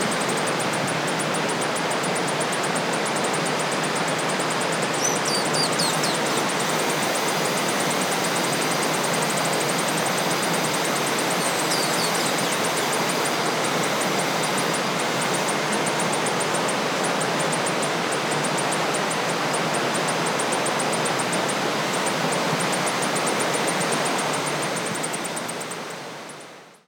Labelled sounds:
Marvelous Spatuletail (Loddigesia mirabilis)